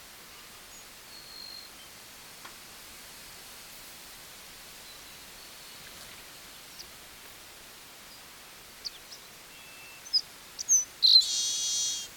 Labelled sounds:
White-browed Blackbird (Leistes superciliaris)